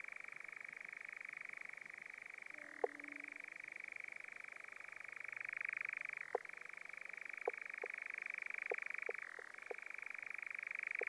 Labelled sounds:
European Nightjar (Caprimulgus europaeus)
- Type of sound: song